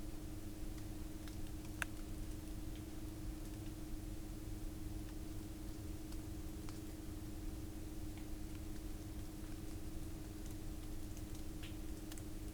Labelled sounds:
Tawny Owl (Strix aluco)
- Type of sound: call